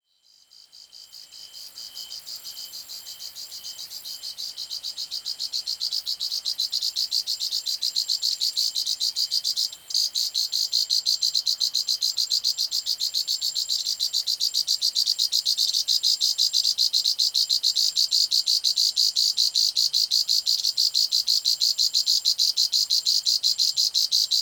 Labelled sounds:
Hexacentrus fuscipes
- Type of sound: calling song
- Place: Jiuduansha Wetland National Nature Reserve, Shanghai, China
- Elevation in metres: 0
- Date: 2023-09-06 20:57